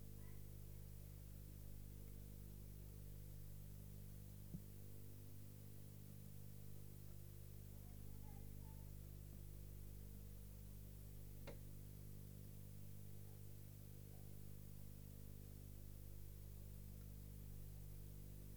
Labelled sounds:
Cyprian Plump Bush-cricket (Isophya mavromoustakisi)
- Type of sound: calling song